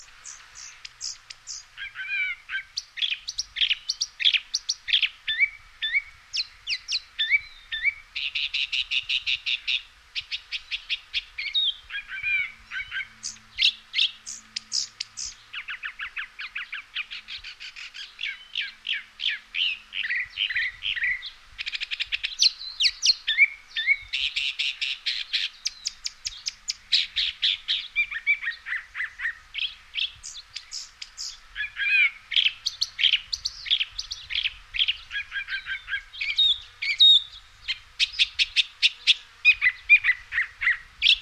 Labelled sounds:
California Thrasher (Toxostoma redivivum)
- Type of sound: ID certainty 100%. (Archiv. tape 500 side A track 481 seq. A)